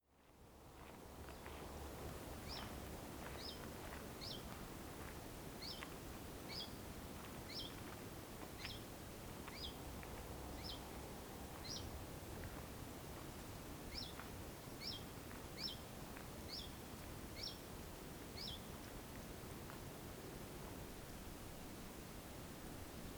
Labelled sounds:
Common Chiffchaff (Phylloscopus collybita)
- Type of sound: call, sweeoo call
- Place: Naturpark Stromberg-Heuchelberg, Baden-Württemberg, Germany
- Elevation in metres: 280
- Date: 2017-09-16 15:27